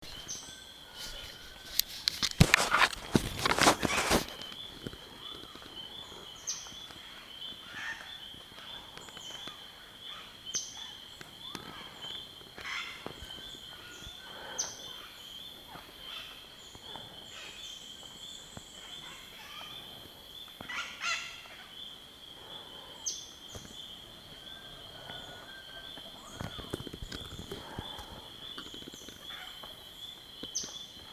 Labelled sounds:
Scarlet-fronted Parakeet (Psittacara wagleri)
- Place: Villamaría, Caldas, Colombia
- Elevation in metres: 2400
- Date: 2021-01-12 10:00